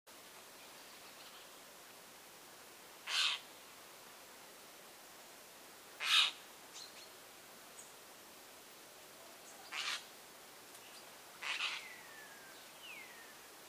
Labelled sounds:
Spotless Starling (Sturnus unicolor)
- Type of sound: call
- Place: arroyo algarbe, hinojos, huelva, andalucía, Spain
- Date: 2016-09-20
- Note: Grabación tomada en un bosque de pinos atravesado por un arroyo tupido de zarzas